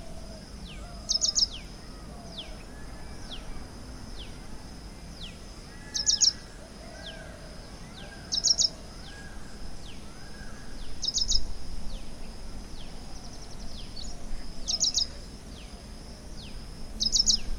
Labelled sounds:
Grey-breasted Prinia (Prinia hodgsonii)
- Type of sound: call